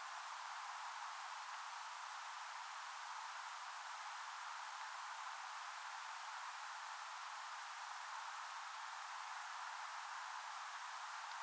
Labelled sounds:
Tawny Owl (Strix aluco)
- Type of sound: call